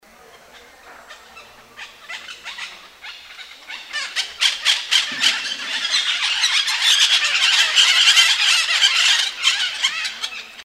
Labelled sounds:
Red-breasted Parakeet (Psittacula alexandri)
- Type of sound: call
- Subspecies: fasciata
- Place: Nameri Eco Camp, Potasali, Assam, India
- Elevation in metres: 100
- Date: 2012-11-26 15:30
- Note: Several birds in the trees surrounding the camp